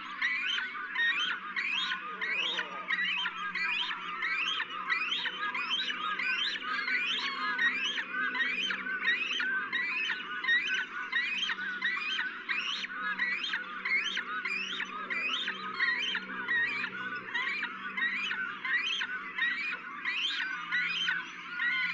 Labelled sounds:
Great Cormorant (Phalacrocorax carbo)